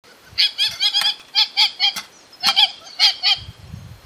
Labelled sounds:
Wattled Jacana (Jacana jacana)
- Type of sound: alarm call, flight call
- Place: Santa Rita do Novo Destino, Goiás, Chácara Jayrson, Brazil
- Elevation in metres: 500
- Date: 2018-11-17 9:41